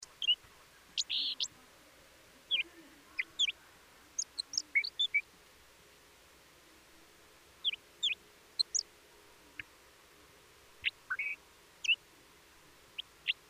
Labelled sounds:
Red Crossbill (Loxia curvirostra)
- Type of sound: flight call, song
- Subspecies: fe
- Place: Warszawa (near Warsaw), Warszawa, Mazowieckie, Poland
- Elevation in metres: 100
- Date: 2012-12-01 13:00
- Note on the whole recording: song or subsong, highly cleaned; becouse of sound in 0:30.0 sounds like singing bird most limilar to XC106703 recorded in Bolshoy Kundysh in Russian Federation, by Albert Lastukhin, Singing bird belong to named "fe" type - not reported by Magnus S. Robb. but has some similarities also in excitement call to type "F" (I have named it "Western Scotch Pine cohort") - So I have named it as "Fe" with name - "Eastern Scotch Pine cohort" (named in XC sometimes as x - but prefer "fe" along the Magnus and beter finding results on WWW) - this birds are also very similar to "Siberian Pine cohort" or it is the same wandering throughout continent depending on "fertile years" of Norway and Siberian Spruce